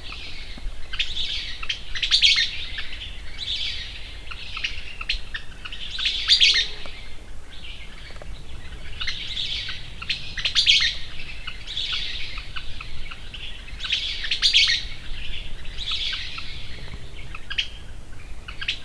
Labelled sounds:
Western Kingbird (Tyrannus verticalis)
- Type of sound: song